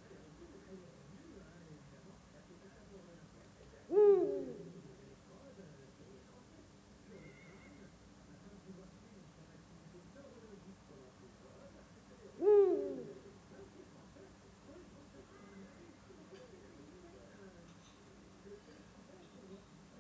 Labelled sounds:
Eurasian Eagle-Owl (Bubo bubo)
- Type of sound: song